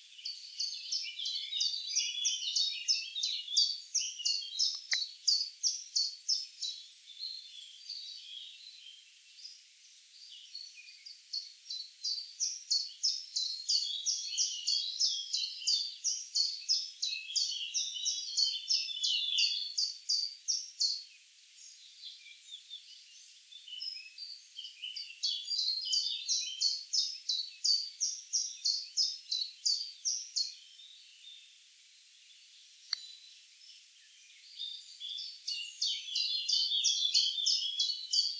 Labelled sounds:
Common Chiffchaff (Phylloscopus collybita)
- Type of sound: song